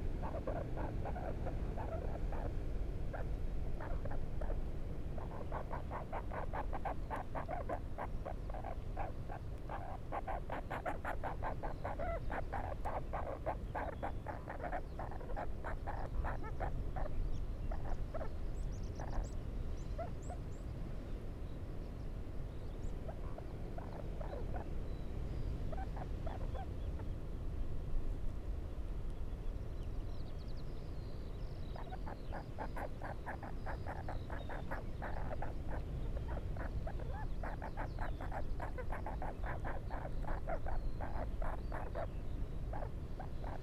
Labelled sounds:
Manx Shearwater (Puffinus puffinus)
- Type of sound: call